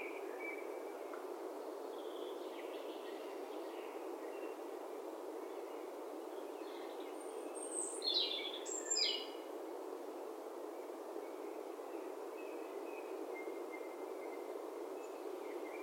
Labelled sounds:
European Robin (Erithacus rubecula)
- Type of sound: song